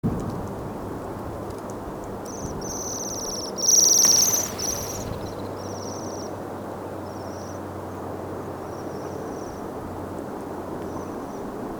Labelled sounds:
Bohemian Waxwing (Bombycilla garrulus)
- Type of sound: call
- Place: Cheboksary, gorod Cheboksary, Chuvashia, Russian Federation
- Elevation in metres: 180
- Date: 2017-03-18 10:00